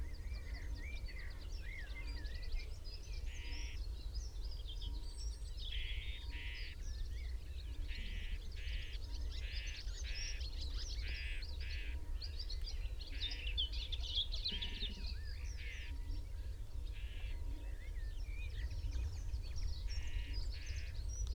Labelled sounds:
Lesser Whitethroat (Curruca curruca)
- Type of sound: song